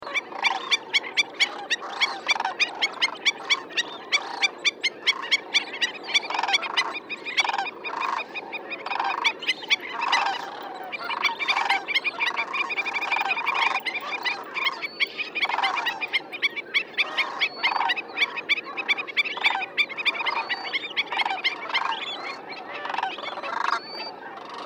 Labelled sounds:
Black-necked Stilt (Himantopus mexicanus)
- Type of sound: alarm call
- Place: Woodbridge Road, San Joaquin County, California, United States
- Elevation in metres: 0
- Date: 2017-10-25 06:40